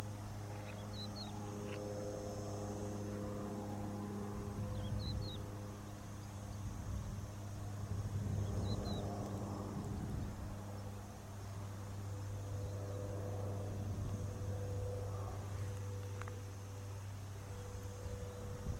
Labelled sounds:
Crested Lark (Galerida cristata)
- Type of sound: call
- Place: Paul de Lagos, Lagos, Faro, Portugal
- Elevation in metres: 30
- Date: 2022-08-24 12:28